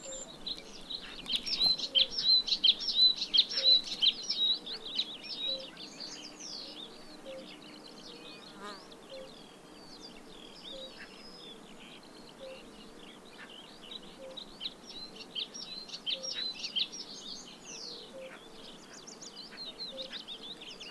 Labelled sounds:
Bluethroat (Luscinia svecica)
- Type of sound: song
- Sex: male
- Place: Mścichy, Gmina Radziłów, grajewski, podlaskie, Poland
- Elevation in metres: 100
- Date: 2019-04-30 12:22